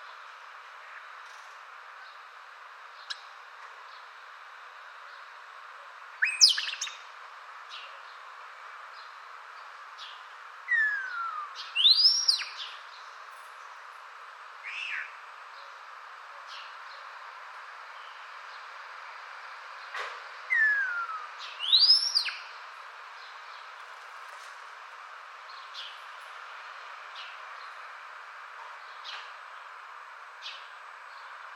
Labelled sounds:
Spotless Starling (Sturnus unicolor)
- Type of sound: song